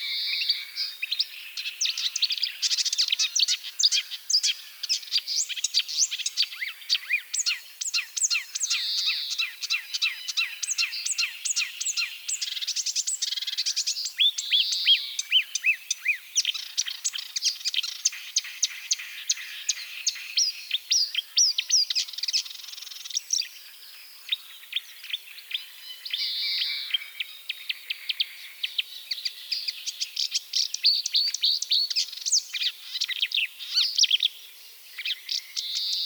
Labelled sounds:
Marsh Warbler (Acrocephalus palustris)
- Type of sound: song